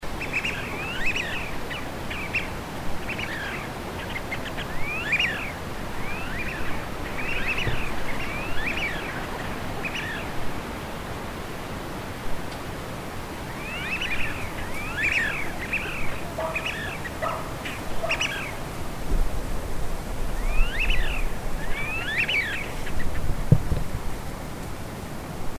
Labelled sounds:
Chiloe Wigeon (Mareca sibilatrix)
- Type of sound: call
- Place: Laguna Salamin (o de las Buenas Hierbas), El Hoyo de Epuyen, Chubut, Argentina
- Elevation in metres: 214
- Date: 2012-03-21